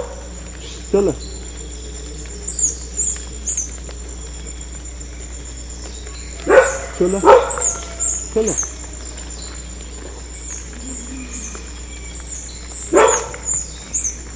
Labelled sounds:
Rufous-tailed Hummingbird (Amazilia tzacatl)
- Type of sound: song